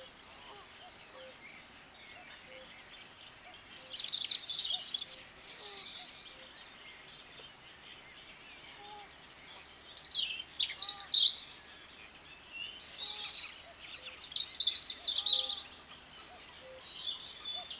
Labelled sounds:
European Robin (Erithacus rubecula)
- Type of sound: song